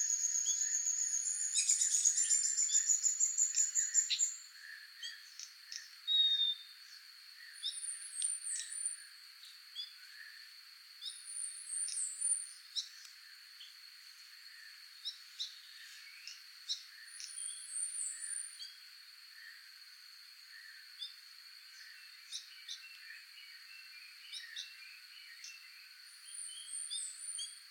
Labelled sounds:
Yellow-collared Chlorophonia (Chlorophonia flavirostris)